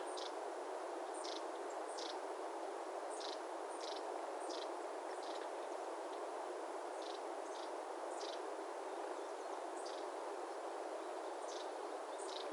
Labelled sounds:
Long-tailed Tit (Aegithalos caudatus)